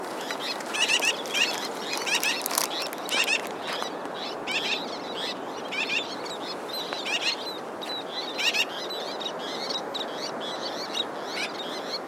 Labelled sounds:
Gull-billed Tern (Gelochelidon nilotica)
- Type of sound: call
- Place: Chandeleur Island, St. Bernard Parish, Louisiana, United States
- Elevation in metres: 0
- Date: 2022-05-04 10:51